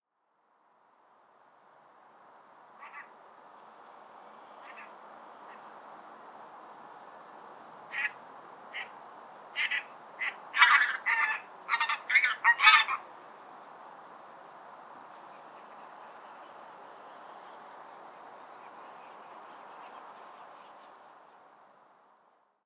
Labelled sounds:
Tundra Bean Goose (Anser serrirostris)
- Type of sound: flight call, nocturnal flight call
- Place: Ida Gerhard, Netherlands
- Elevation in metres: 10
- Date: 2022-11-24 21:05